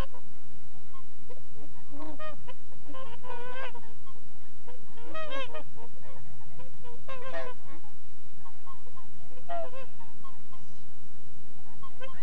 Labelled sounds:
Whooper Swan (Cygnus cygnus)
- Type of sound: nocturnal flight call